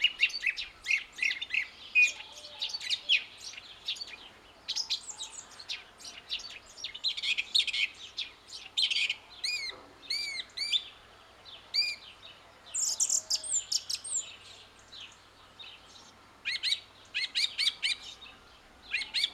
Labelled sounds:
Song Thrush (Turdus philomelos)
- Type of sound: song